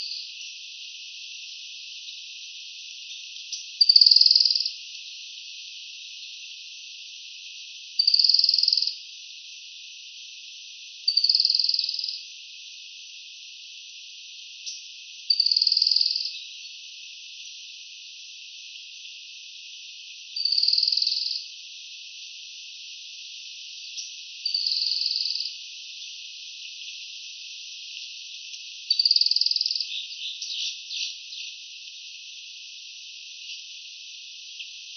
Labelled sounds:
Black Cuckooshrike (Campephaga flava)
- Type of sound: call
- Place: Mbatamila, Mecula, Niassa, Mozambique
- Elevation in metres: 480
- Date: 2016-12-09 15:35
- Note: Male calling, female giving a different call at the end of the cut